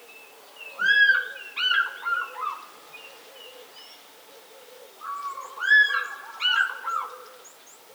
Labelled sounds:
African Fish Eagle (Haliaeetus vocifer)
- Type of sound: call
- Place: Bahr Rosa, Barh Azoum, Salamat, Chad
- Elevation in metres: 420
- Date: 2024-02-13 06:00